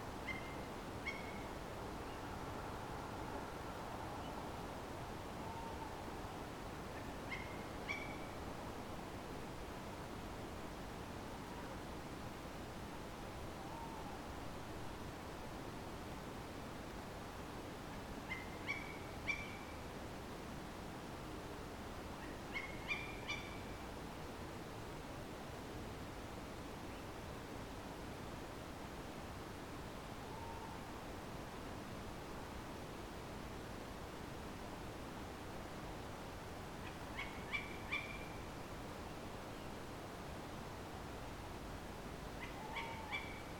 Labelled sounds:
Tawny Owl (Strix aluco)